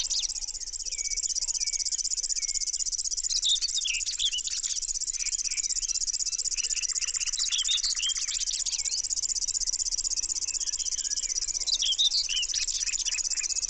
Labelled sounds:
River Warbler (Locustella fluviatilis)
- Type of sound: song
- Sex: male
- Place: Gmina Białowieża (near Białowieża), Hajnówka County, Podlaskie Voivodeship, Poland
- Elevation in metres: 150
- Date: 2014-05-11 05:00
- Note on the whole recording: River warbler soundscape ... not filtered ... parabolic